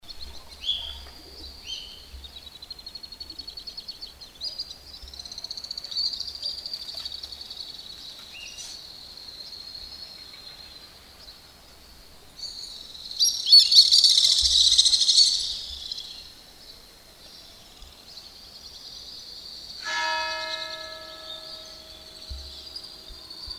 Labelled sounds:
Alpine Swift (Tachymarptis melba)
- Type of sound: call, song
- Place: Saluzzo, Italy
- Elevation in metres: 350
- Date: 2009-08-15 20:30
- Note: screaming parties and from nest in the road of the old city